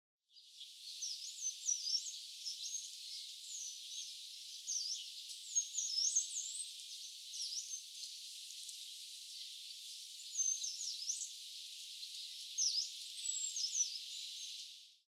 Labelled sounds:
Yellow-browed Warbler (Phylloscopus inornatus)
- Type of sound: call, song
- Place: Shanghai Botanical Garden, China
- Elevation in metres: 10
- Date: 2021-04-18 13:00